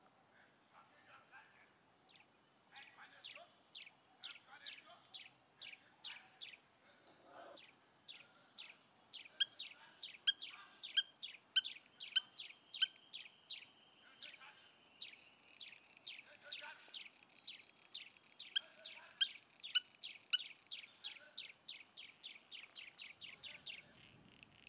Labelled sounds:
Little Rush Warbler (Bradypterus baboecala)
- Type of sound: song
- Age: adult
- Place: Sakumono, Tema Metropolitan, Greater Accra Region, Ghana
- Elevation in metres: 0
- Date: 2022-12-29 16:30